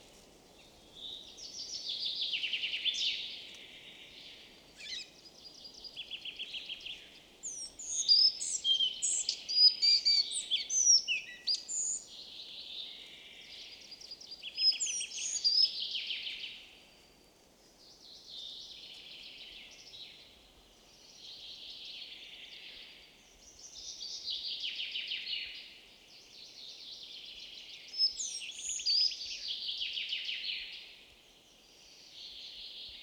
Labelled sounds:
Collared Flycatcher (Ficedula albicollis)
- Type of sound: song